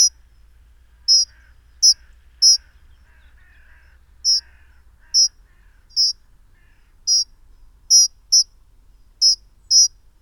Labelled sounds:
Dunnock (Prunella modularis)
- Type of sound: call